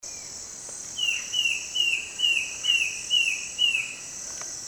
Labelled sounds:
Black-headed Antbird (Percnostola rufifrons)
- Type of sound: song
- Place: Vivenda Fênnix, Ramal do Urubuí, Presidente Figueiredo, Amazonas, Brazil
- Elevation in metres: 90
- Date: 2009-10-30 09:40